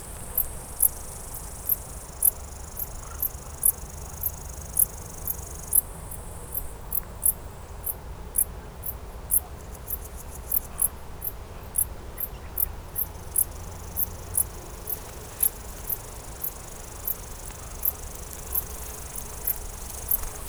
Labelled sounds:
Dark Bush-cricket (Pholidoptera griseoaptera)
- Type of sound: calling song
- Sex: male
- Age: adult
- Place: Cheboksary, Gorod Cheboksary, Chuvashia, Russian Federation
- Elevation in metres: 140
- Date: 2023-08-30 12:30